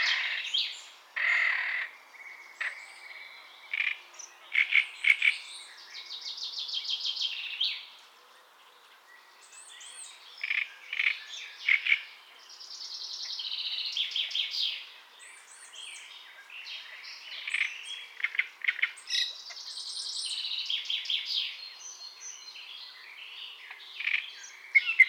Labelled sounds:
Great Reed Warbler (Acrocephalus arundinaceus)